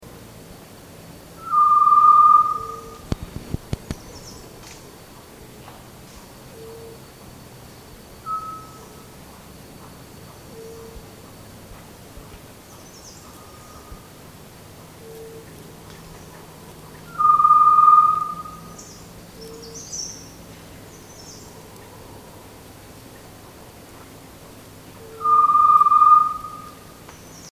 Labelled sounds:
Grey Tinamou (Tinamus tao)
- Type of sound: song
- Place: RNA El Dorado, Sierra de Santa Marta, Magdalena, Colombia
- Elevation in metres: 2000
- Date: 2016-02-19 07:30